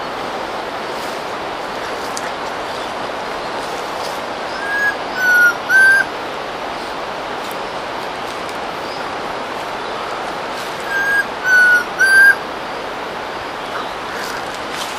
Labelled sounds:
Chestnut-crowned Antpitta (Grallaria ruficapilla)
- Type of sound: song